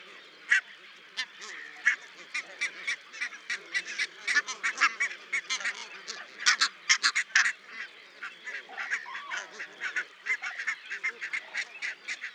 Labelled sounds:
Barnacle Goose (Branta leucopsis)
- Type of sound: call
- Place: Hjälstaviken, Husby-Sjutolft, Uppland, Sweden
- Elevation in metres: 0
- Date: 2020-05-02 19:08
- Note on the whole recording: Pastures close to a shallow flatland lake Approximately two hundred geese resting and foraging Recorded: Other distinguishable species: Recording equipment: